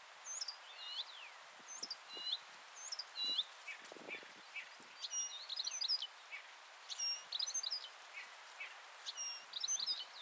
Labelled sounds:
Blyth's Reed Warbler (Acrocephalus dumetorum)
- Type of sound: song